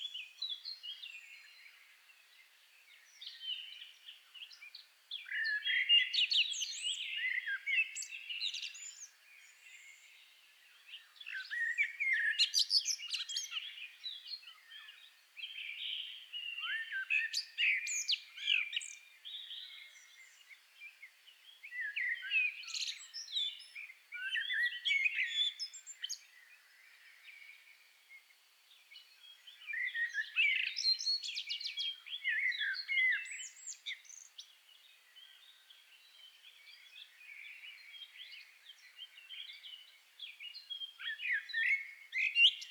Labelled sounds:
Common Blackbird (Turdus merula)
- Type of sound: song